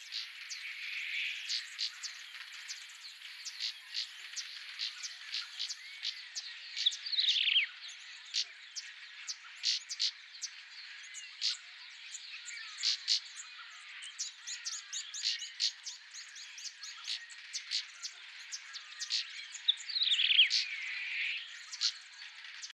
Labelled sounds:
Levaillant's Cisticola (Cisticola tinniens)
- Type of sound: song